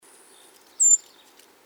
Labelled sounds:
Brown Creeper (Certhia americana)
- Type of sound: call
- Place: Antelope Valley, Sierra County, California, United States
- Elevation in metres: 1500
- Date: 2000-06-13 10:13
- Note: Single bird near nest